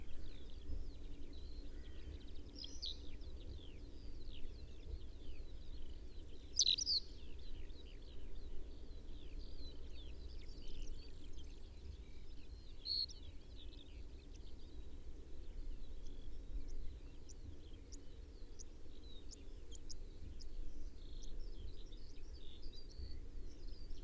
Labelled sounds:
Eurasian Skylark (Alauda arvensis)
- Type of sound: call, flight call
- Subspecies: arvensis
- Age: adult
- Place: Ryedale District (near West Lutton), North Yorkshire, England, United Kingdom
- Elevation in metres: 120
- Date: 2021-06-02 06:34
- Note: Skylark call ... dpa 4060s in parabolic to MixPre3 ... not edited ... background noise